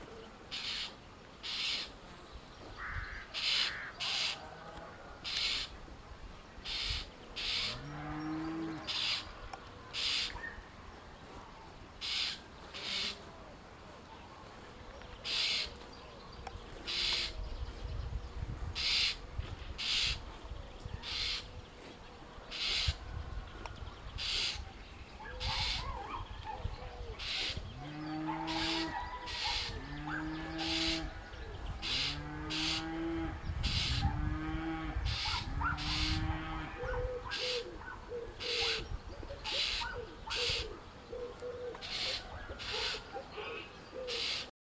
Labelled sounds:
Common Starling (Sturnus vulgaris)
- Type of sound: alarm call